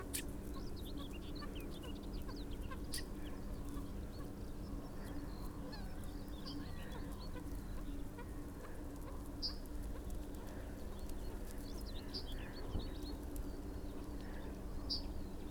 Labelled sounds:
Common Pheasant (Phasianus colchicus)
- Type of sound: call
- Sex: male
- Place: Ryedale District (near Helperthorpe), North Yorkshire, England, United Kingdom
- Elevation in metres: 90
- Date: 2018-05-11 06:17